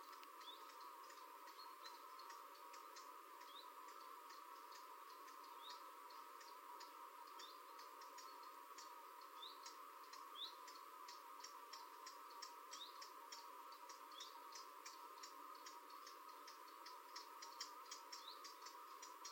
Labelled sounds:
Eurasian Blackcap (Sylvia atricapilla)